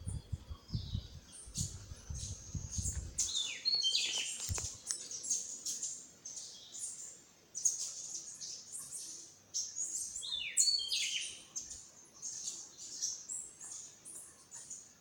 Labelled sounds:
Tawny-crested Tanager (Tachyphonus delatrii)
- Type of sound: song
- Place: El Valle de Antón, Coclé Province, Panama
- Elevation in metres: 600
- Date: 2021-06-05 10:19